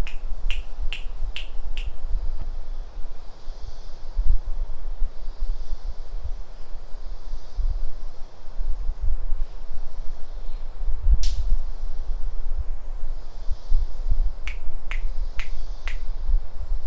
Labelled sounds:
White-collared Manakin (Manacus candei)